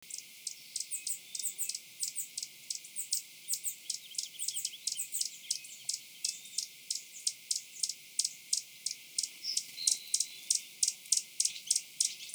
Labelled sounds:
Glittering-throated Emerald (Chionomesa fimbriata)
- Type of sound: song
- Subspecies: tephrocephala
- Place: Aracruz, Espírito Santo, Brazil
- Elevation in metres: 0
- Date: 2019-09-24 06:00